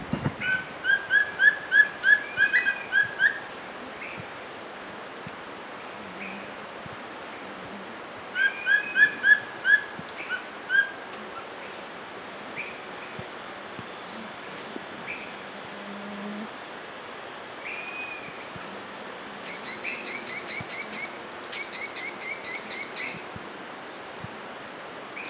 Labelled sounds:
Wing-barred Piprites (Piprites chloris)
- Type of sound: song
- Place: Reserva Natural La Isla Escondida, Orito, Putumayo, Colombia
- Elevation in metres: 850
- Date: 2020-12-11 11:00